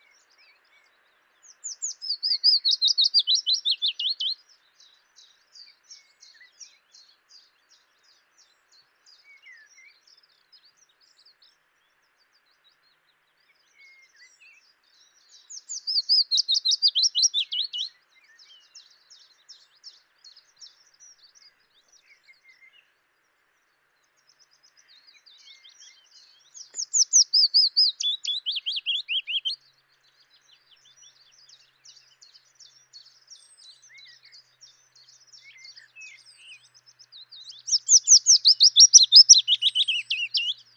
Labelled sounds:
Willow Warbler (Phylloscopus trochilus)
- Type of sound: song